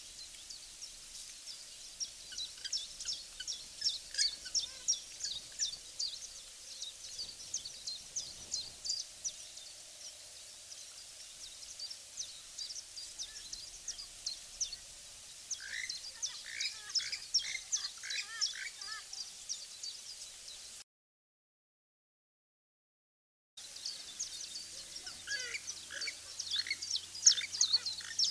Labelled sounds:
Western Swamphen (Porphyrio porphyrio)
- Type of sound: call